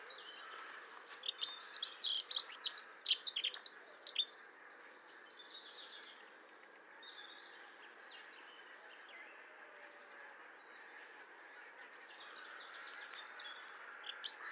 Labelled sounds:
Dunnock (Prunella modularis)
- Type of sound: song
- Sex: male
- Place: Bernissart, Hainaut, Wallonie, Belgium
- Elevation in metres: 20
- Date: 2021-03-07 08:30